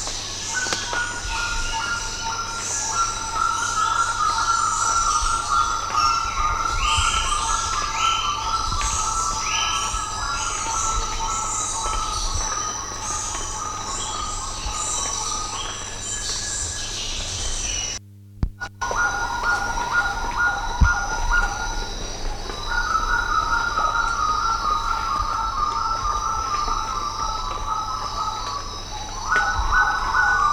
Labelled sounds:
Rufous-fronted Wood Quail (Odontophorus erythrops)
- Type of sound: song